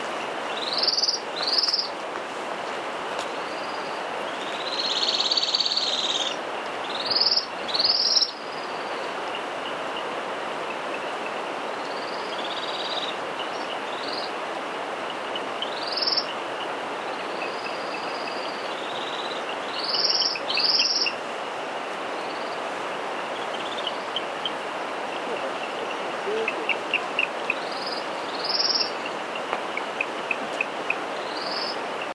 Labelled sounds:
Eye-ringed Thistletail (Asthenes palpebralis)
- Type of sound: song, alternative song
- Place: Satipo road, Junin, Peru
- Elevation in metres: 3000
- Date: 2003-06-20